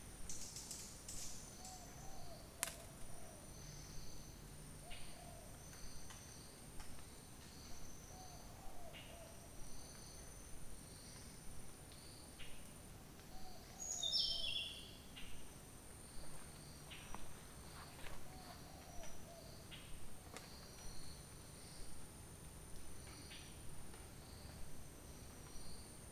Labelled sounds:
Hainan Blue Flycatcher (Cyornis hainanus)
- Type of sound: song